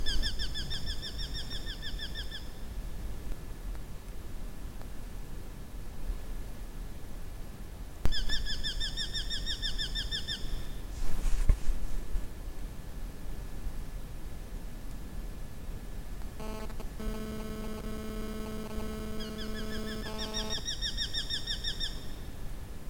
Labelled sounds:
Eurasian Hobby (Falco subbuteo)
- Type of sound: call
- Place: Gmina Leoncin (near Michałów), nowodworski, mazowieckie, Poland
- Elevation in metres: 90
- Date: 2017-07-03 21:30
- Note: Evening - was sleeping on a tree. Afraid